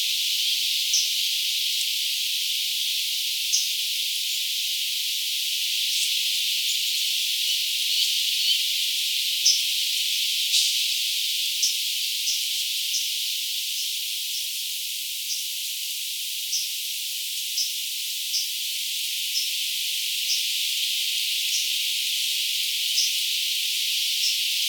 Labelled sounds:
Myrtle Warbler (Setophaga coronata)
- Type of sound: call
- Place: Watchung Reservation (near Mountainside), Union County, New Jersey, United States
- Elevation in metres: 100
- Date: 2020-10-02 11:00